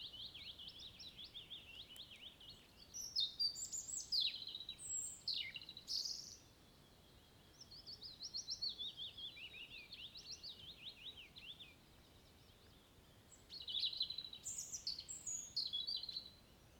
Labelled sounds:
European Robin (Erithacus rubecula)
- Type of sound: song